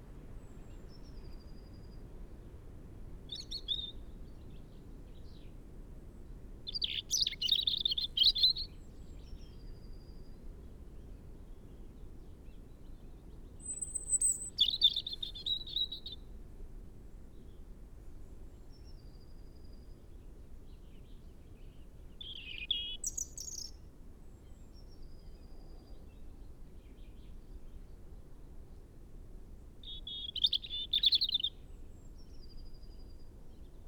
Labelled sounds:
European Robin (Erithacus rubecula)
- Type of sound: song